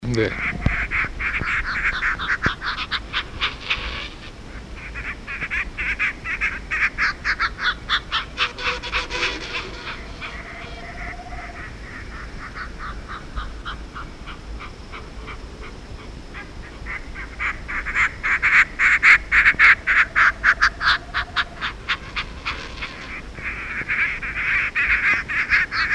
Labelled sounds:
Imperial Snipe (Gallinago imperialis)
- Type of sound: song
- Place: Pichincha: Loma Yanayacu Polylepis forest, Volcán Pichincha, Ecuador
- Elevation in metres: 3700
- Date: 1991-11-20 5:45